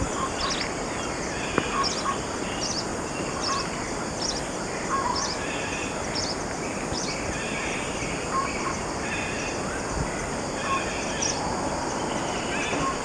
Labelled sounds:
Two-barred Warbler (Phylloscopus plumbeitarsus)
- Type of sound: call
- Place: Cát Tiên National Park, Vietnam
- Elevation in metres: 130
- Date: 2000-04-20